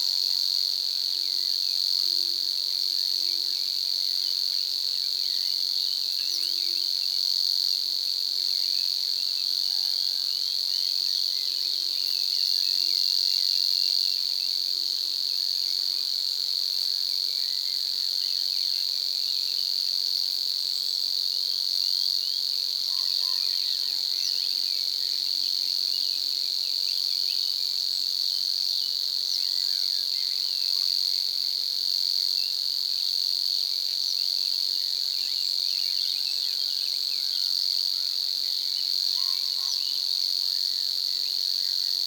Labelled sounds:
Savi's Warbler (Locustella luscinioides)